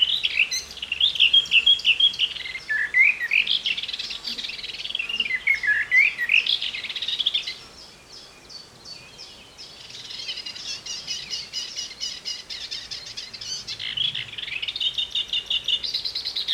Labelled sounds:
Garden Warbler (Sylvia borin)